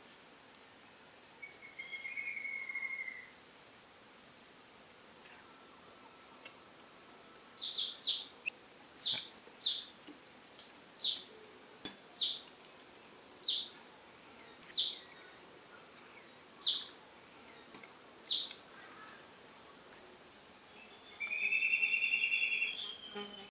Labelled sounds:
Tapajos Fire-eye (Pyriglena similis)
- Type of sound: song
- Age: adult
- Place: Sinop, Cascalheiras - Mato Grosso, Brazil
- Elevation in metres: 340
- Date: 2022-09-18 7:32
- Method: in the hand